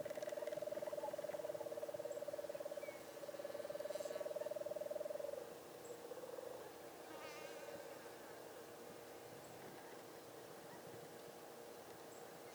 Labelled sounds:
Lesser Nighthawk (Chordeiles acutipennis)